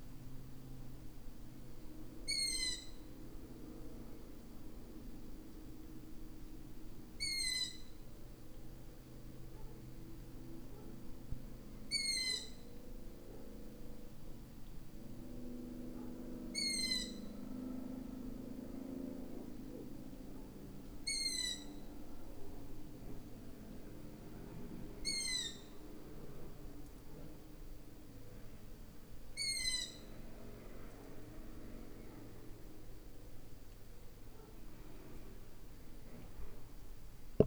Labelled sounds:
Long-eared Owl (Asio otus)
- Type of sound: begging call